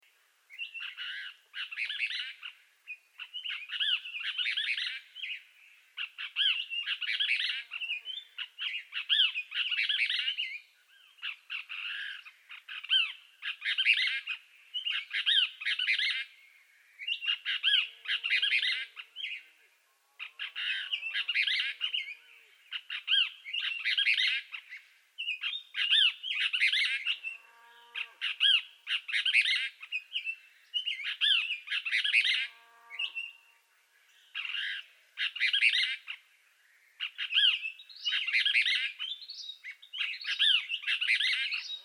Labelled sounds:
Cassin's Kingbird (Tyrannus vociferans)
- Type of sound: dawn song
- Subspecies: vociferans
- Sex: male
- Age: adult
- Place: Las Cienegas National Conservation Area (Empire Gulch), Pima County, Arizona, United States
- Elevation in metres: 1400
- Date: 2020-05-14 04:34